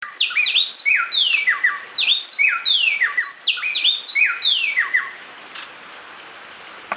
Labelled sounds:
Moustached Wren (Pheugopedius genibarbis)
- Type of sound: song
- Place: Porto Estrela, Mato Grosso, Brazil
- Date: 2017-03-09 08:00